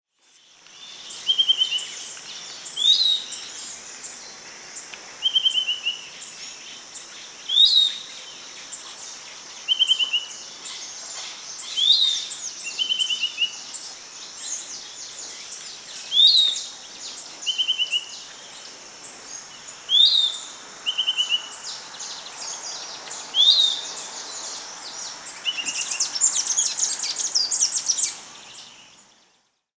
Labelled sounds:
Piratic Flycatcher (Legatus leucophaius)
- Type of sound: song
- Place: Reserva Natural Cauquitá, Colombia
- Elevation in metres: 1100
- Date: 2023-07-14 08:00